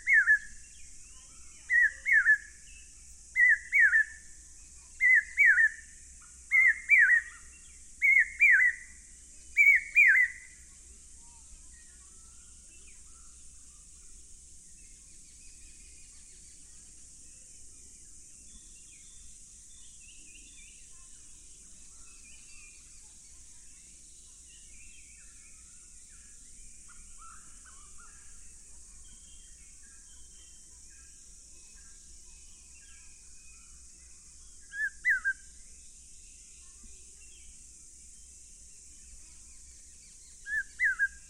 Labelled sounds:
Common Hawk-Cuckoo (Hierococcyx varius)
- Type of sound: call